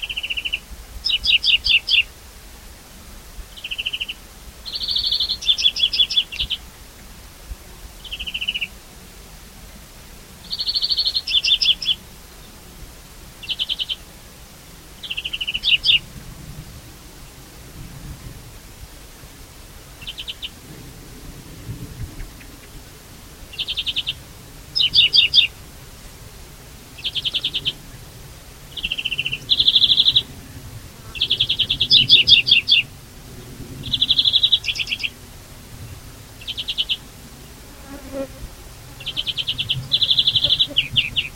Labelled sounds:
European Greenfinch (Chloris chloris)
- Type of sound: song